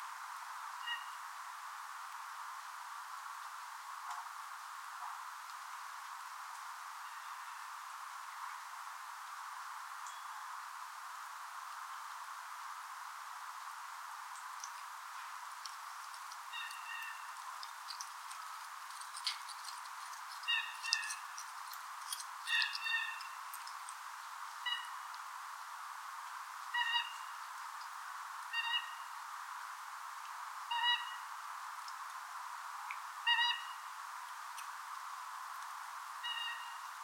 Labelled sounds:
Eurasian Coot (Fulica atra)
- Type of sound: flight call
- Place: tuin Guus, Laplacestraat Amsterdam, Netherlands
- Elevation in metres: -5
- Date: 2019-04-22 01:30
- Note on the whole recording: recorded in an urban garden in Amsterdam-Watergraafsmeer (east part of the city), surrounded by houses of 10 meters high. the garden itself at 5 meter below sea level